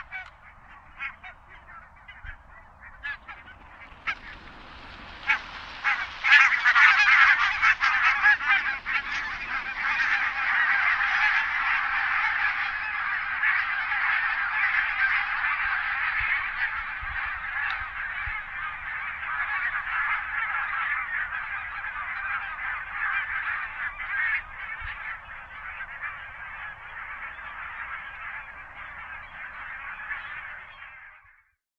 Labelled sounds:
Barnacle Goose (Branta leucopsis)
- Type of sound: call